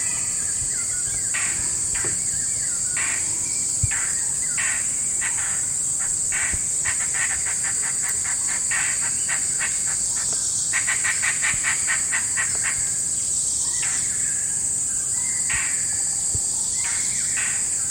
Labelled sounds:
Indian Roller (Coracias benghalensis)
- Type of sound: call
- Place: Pench NP, Seoni, Madhya Pradesh, India
- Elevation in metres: 460
- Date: 2011-05-28 07:00